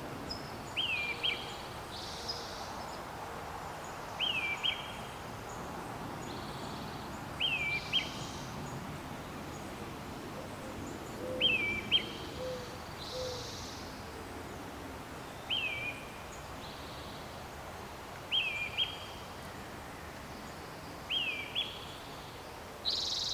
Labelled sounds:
Olive-sided Flycatcher (Contopus cooperi)
- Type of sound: call